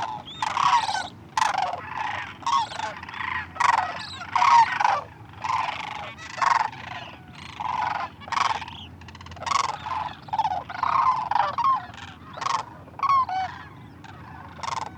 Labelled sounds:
Sandhill Crane (Antigone canadensis)
- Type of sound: call